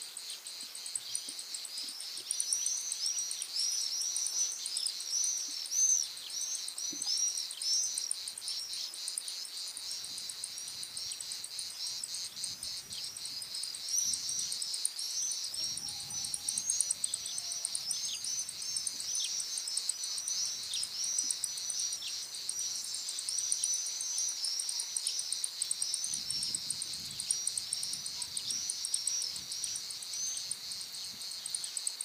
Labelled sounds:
Common Swift (Apus apus)
- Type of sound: flight call